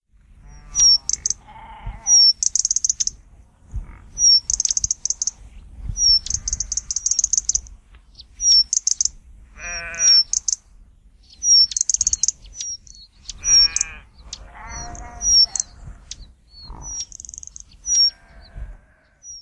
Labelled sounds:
Blue-fronted Redstart (Phoenicurus frontalis)
- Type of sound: call
- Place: Xiangpishan, Hainan, Qinghai, China
- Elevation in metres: 3900
- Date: 2013-06-16 14:30